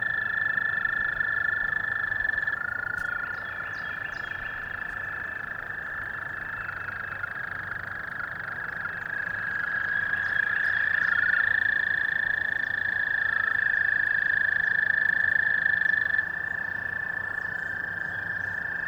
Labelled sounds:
American Toad (Anaxyrus americanus)
- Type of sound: advertisement call
- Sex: male
- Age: adult
- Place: Lake Arrowhead, Page County, Virginia, United States
- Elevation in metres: 340
- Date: 2024-04-10 08:08